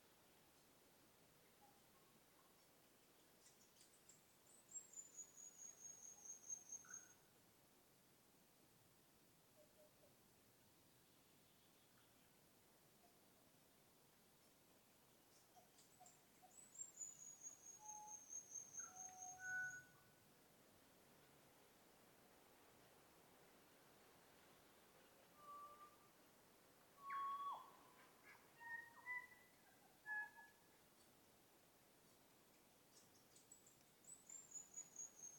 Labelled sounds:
North Island Kokako (Callaeas wilsoni)
- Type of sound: song
- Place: Waitakere Ranges, West Auckland, New Zealand
- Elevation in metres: 360
- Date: 2015-10-11 06:30
- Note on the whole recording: Dawn Song. Recorded in the Forest and Bird - Ark in the Park open sanctuary in the Cascades Kauri Park, Waitakere Ranges. Various other Forest Birds can be heard also. More than one Kokako can be heard singing in the track